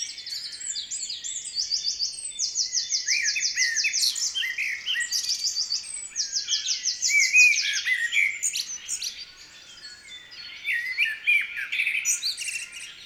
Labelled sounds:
Common Blackbird (Turdus merula)
- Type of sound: song